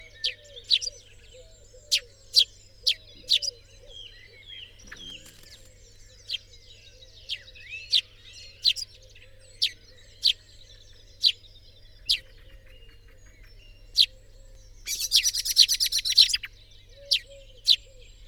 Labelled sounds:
Eurasian Tree Sparrow (Passer montanus)
- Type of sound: call
- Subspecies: montanus
- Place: Ryedale District (near Helperthorpe), North Yorkshire, England, United Kingdom
- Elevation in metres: 80
- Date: 2018-05-07 04:40